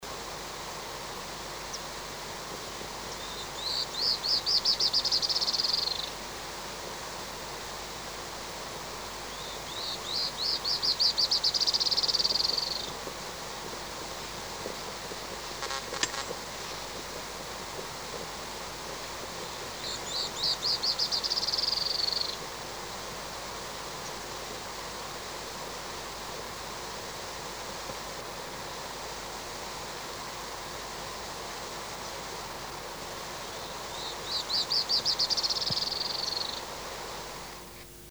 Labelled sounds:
Line-fronted Canastero (Asthenes urubambensis)
- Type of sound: song
- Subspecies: urubambensis
- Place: Cusco: Abra Malaga (Polylepis woodland), Peru
- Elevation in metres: 4250
- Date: 1983-07-17